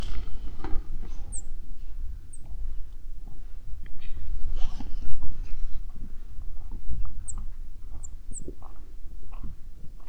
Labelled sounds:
Godlewski's Bunting (Emberiza godlewskii)
- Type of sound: call
- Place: Lamaiin Hiid, Saixan-Ovoo, Dundgovi, Mongolia
- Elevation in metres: 1300
- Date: 2023-05-28 06:55
- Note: Two birds on a small on a small ledge. Two types of call recorded : - Type 1 : XC835919 XC835918 XC835924 - Type 2 : XC835922